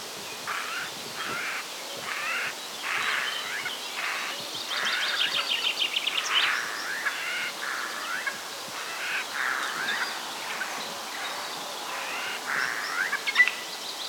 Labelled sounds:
Eurasian Jay (Garrulus glandarius)
- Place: Véranne, Loire, Auvergne-Rhône-Alpes, France
- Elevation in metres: 600
- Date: 2021-04-29 08:00
- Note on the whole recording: Recording treated with Audicity (amplification + high/low filter). Recorded in mixed woods. Birds not seen. Repeated regular sounds, and also, from time to time, a short sound, rather similar to a car lock sound!